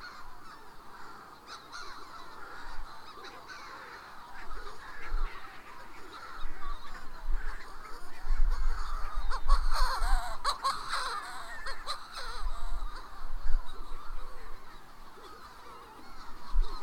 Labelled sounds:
Manx Shearwater (Puffinus puffinus)